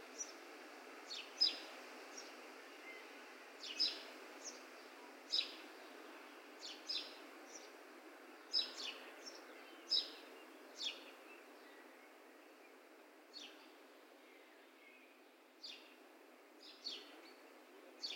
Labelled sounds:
House Sparrow (Passer domesticus)